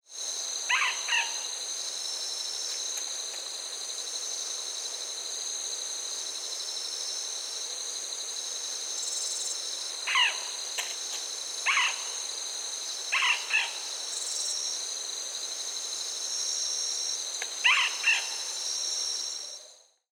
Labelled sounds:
Australian Owlet-nightjar (Aegotheles cristatus)
- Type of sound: song
- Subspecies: cristatus
- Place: Koombooloomba, Tablelands Regional, Queensland, Australia
- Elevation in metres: 700
- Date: 2020-01-18 23:00